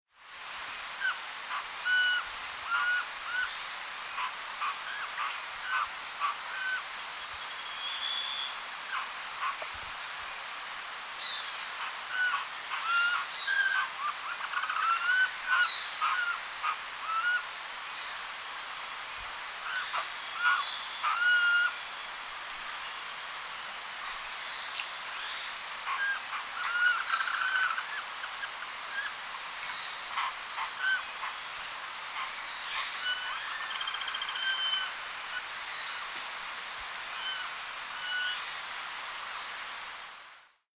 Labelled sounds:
White-chinned Jacamar (Galbula tombacea)
- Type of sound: call
- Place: Explornapo, Loreto, Peru
- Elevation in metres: 120
- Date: 2010-07-25 16:30